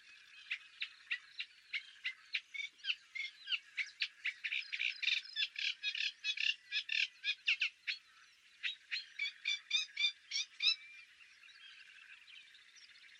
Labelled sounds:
Eurasian Reed Warbler (Acrocephalus scirpaceus)